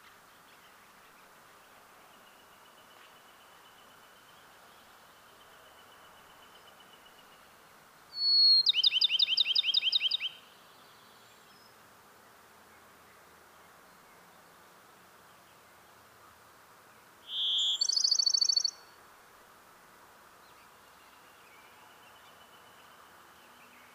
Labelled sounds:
Bachman's Sparrow (Peucaea aestivalis)
- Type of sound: song